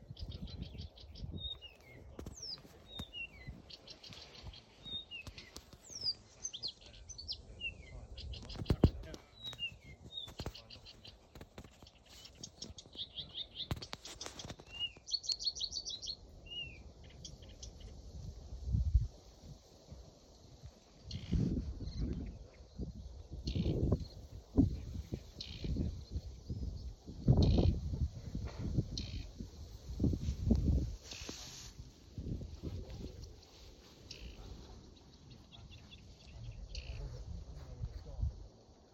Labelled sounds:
Blyth's Reed Warbler (Acrocephalus dumetorum)
- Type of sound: call, song
- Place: Skagen, Frederikshavn Municipality, North Denmark Region, Denmark
- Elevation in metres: 0
- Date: 2023-06-01 15:00